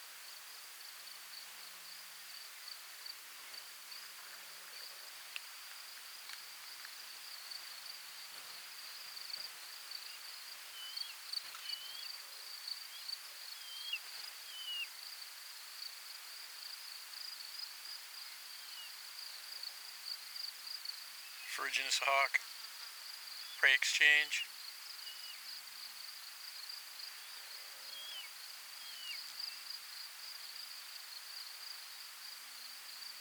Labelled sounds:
Ferruginous Hawk (Buteo regalis)
- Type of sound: call